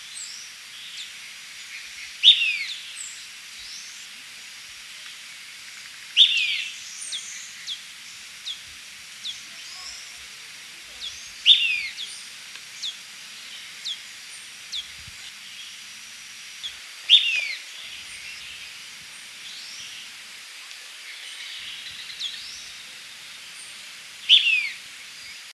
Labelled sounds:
Tropical Pewee (Contopus cinereus)